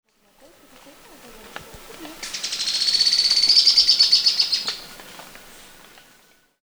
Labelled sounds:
Greenish Tyrannulet (Phyllomyias virescens)
- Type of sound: canto
- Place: Mata dos Caetés, Vargem Alta-ES, Espírito Santo, Brazil
- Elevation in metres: 940
- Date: 2017-07-12 07:25
- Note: habitat:Mata Atlântica - altitude; recorder:Sony PCM-M10; microphone:Sennheiser ME-066; volume setting:7.; weather:Ensolarado